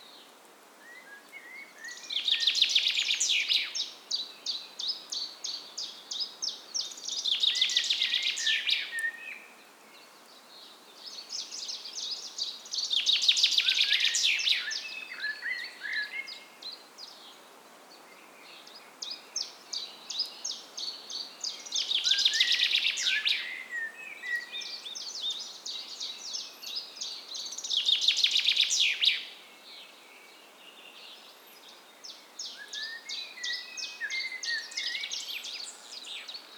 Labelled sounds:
Common Chaffinch (Fringilla coelebs)
- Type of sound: song